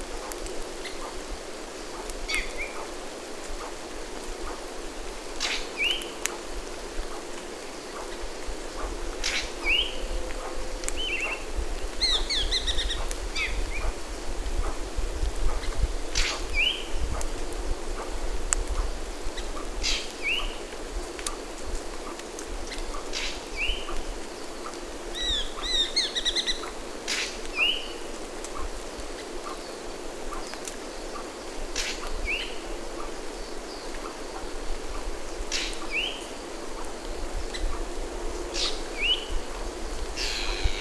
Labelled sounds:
Bronzed Drongo (Dicrurus aeneus)
- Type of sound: alarm call, call
- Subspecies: braunianus
- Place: Shanshang District, Tainan City, Taiwan
- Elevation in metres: 40
- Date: 2014-12-02 08:18
- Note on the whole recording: An individual mimicking besra from the start, turns into a black drongo stylish alarm call at 0:35, and a interesting trilling call at 1:01, a harsh call at 1:31... all and all an interesting record. Beware not to confuse with the trilling call given by the grey-capped pygmy woodpecker at 1:47